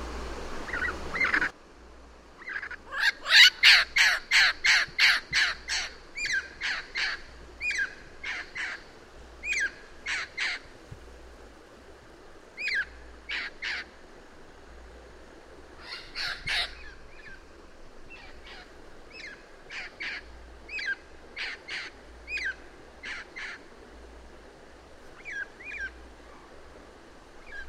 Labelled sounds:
Red-crowned Amazon (Amazona viridigenalis)